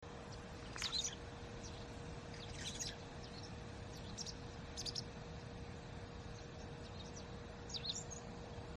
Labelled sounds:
White Wagtail (Motacilla alba)
- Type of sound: call, song
- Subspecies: yarrellii
- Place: Praia Norte, Viana do Castelo, Portugal
- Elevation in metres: 0
- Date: 2019-02-03 13:25